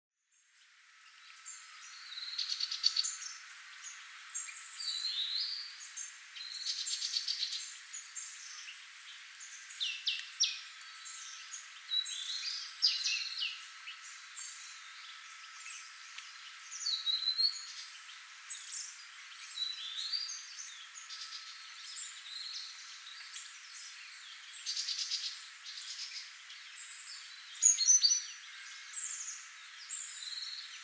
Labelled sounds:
Green-backed Tit (Parus monticolus)
- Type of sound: call
- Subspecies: yunnanensis
- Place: Wu Wei Temple, Dali, Yunnan, China
- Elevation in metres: 2300
- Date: 2021-07-18 08:15